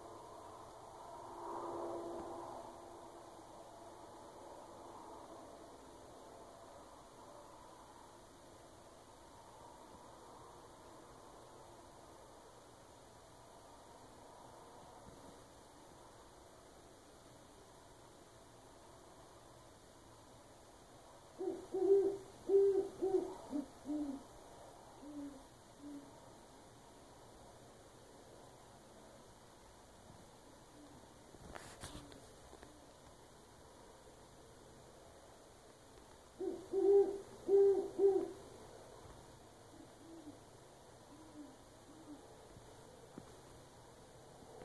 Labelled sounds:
Great Horned Owl (Bubo virginianus)
- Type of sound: call